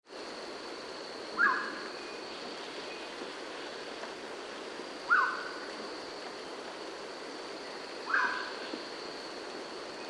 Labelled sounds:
New Caledonian Friarbird (Philemon diemenensis)
- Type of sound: call
- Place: Parc Provincial de La Riviere bleue, New Caledonia, France
- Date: 2009-07-02